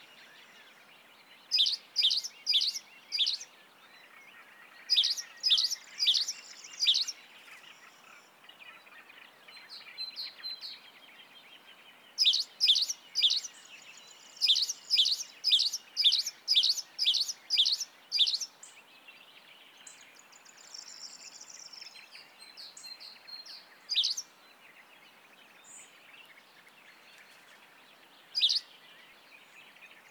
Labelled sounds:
Spanish Sparrow (Passer hispaniolensis)
- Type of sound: song
- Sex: male
- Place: Primorsko North, Bulgaria
- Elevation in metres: 80
- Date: 2022-05-08 08:01